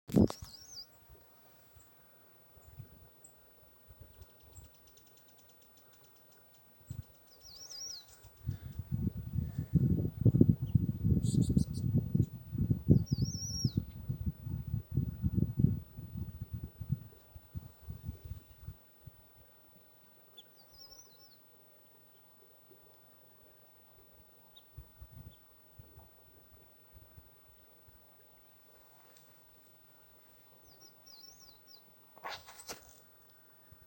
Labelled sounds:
Plumbeous Sierra Finch (Geospizopsis unicolor)
- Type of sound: song
- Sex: female
- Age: adult
- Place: Luján de Cuyo Department, Mendoza Province, Argentina
- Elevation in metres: 2300
- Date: 2019-12-11 16:00
- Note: Two birds with female plumage together. One singing, other not